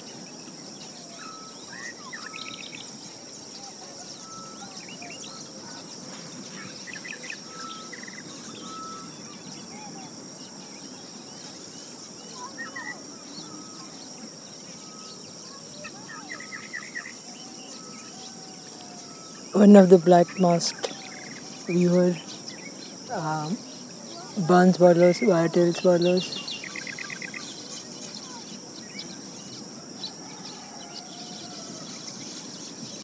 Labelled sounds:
Lesser Swamp Warbler (Acrocephalus gracilirostris)
- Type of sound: call